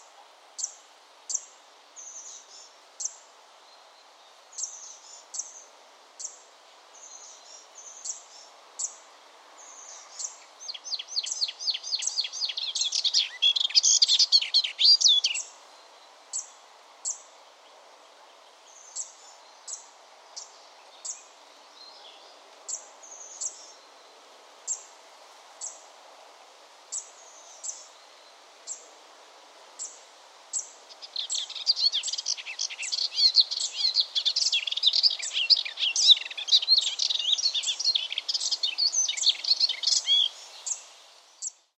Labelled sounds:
Melodious Warbler (Hippolais polyglotta)
- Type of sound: song